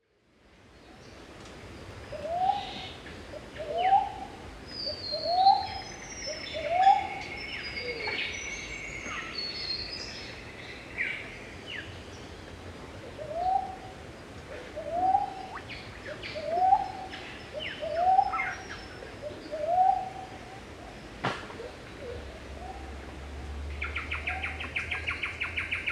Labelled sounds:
Brown Cuckoo-Dove (Macropygia phasianella)
- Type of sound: song
- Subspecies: robinsoni
- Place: Diggings Rd, Eungella, Queensland, Australia
- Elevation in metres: 850
- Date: 2018-09-08 16:30
- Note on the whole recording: Some soft calls of Topknot Pigeon in the background